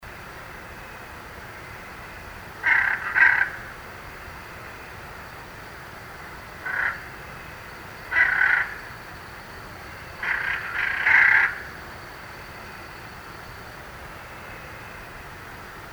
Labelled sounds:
Hyacinth Macaw (Anodorhynchus hyacinthinus)
- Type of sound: call
- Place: Fazenda das Araras, Ruta Transpantaneira, Pocone, Mato Grosso, Brazil
- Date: 1992-02-17
- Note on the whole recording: Perched birds